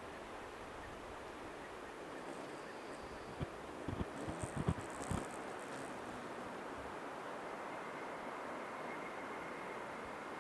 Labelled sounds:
Audubon's Warbler (Setophaga auduboni)
- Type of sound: song